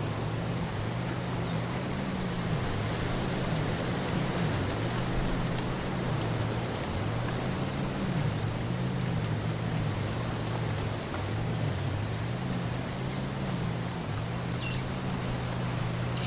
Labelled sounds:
Sooty-fronted Spinetail (Synallaxis frontalis)
- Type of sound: song